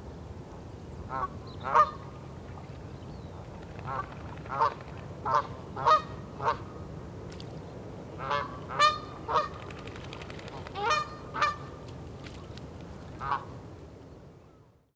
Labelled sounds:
Canada Goose (Branta canadensis)
- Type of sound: call